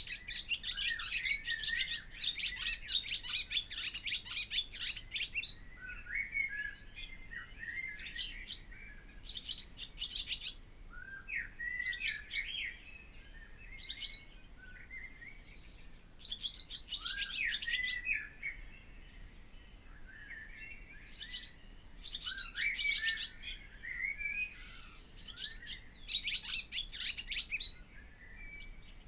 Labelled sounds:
Barn Swallow (Hirundo rustica)
- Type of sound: song